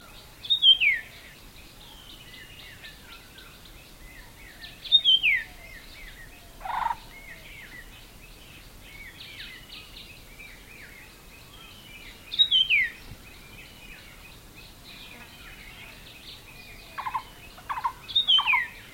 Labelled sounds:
Common Iora (Aegithina tiphia)
- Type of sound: song
- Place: Narendrapur, West Bengal, India
- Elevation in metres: 10
- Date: 2013-03-17 07:00
- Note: High-res version available. A very short and soft human voice was removed in the silent interval between first two calls